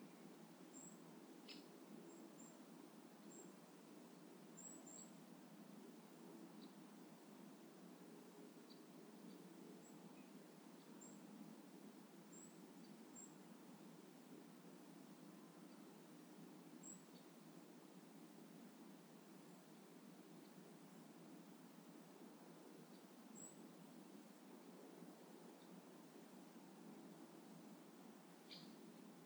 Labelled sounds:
Goldcrest (Regulus regulus)
- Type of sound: call